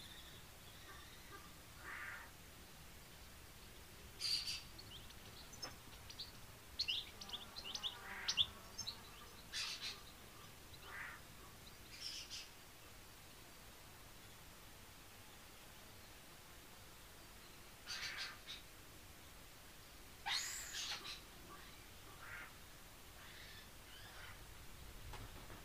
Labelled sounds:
Lesser Kestrel (Falco naumanni)